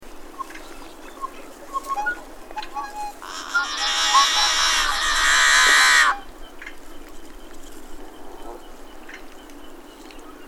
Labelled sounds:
Yellow-headed Blackbird (Xanthocephalus xanthocephalus)
- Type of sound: song
- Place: Humboldt, SK, Canada
- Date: 2013-05-05 07:30